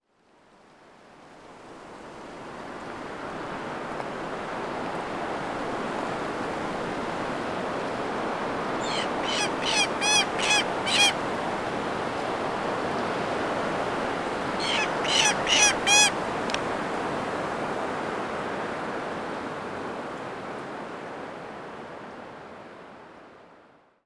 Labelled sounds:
Mountain Caracara (Phalcoboenus megalopterus)
- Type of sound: call
- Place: Valle del Rio Yeso, Chile
- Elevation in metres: 1700
- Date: 2023-03-07 09:30